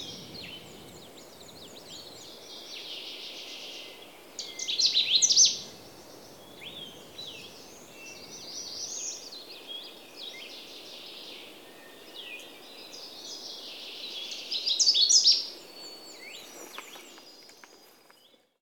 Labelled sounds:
Canada Warbler (Cardellina canadensis)
- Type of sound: song